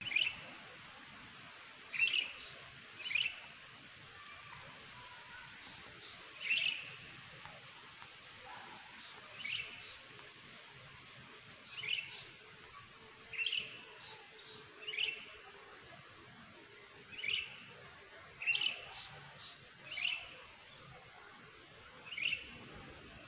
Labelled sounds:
Sombre Greenbul (Andropadus importunus)
- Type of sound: song
- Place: Mandegee farm, oloitoktok, Kenya
- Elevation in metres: 1500
- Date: 2022-05-17 16:44